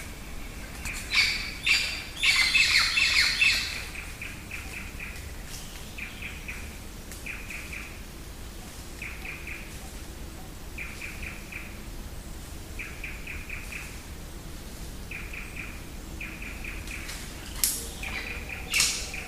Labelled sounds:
Orange-winged Amazon (Amazona amazonica)
- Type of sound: group